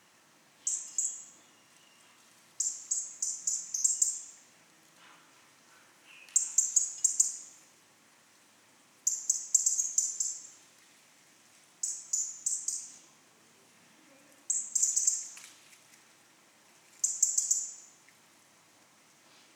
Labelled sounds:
European Robin (Erithacus rubecula)
- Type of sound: call